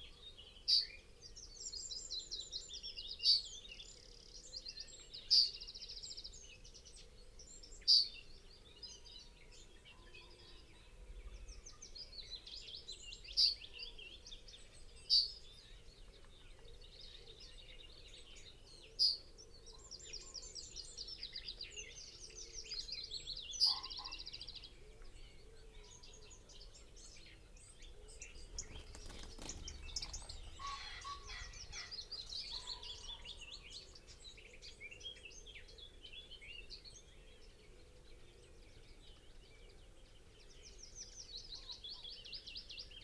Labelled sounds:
Yellowhammer (Emberiza citrinella)
- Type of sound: call